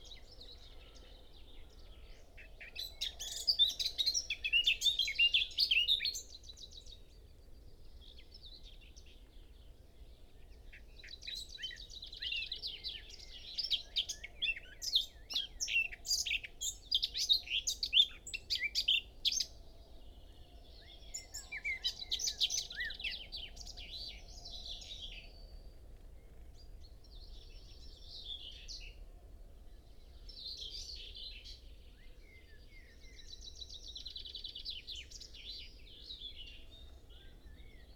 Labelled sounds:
Eurasian Blackcap (Sylvia atricapilla)
- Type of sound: song
- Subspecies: atricapilla
- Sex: male
- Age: adult
- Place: Ryedale District, (near Helperthorpe), North Yorkshire, England, United Kingdom
- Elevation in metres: 80
- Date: 2019-06-27 07:19
- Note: Blackcap song ... not filtered ... parabolic ... background noise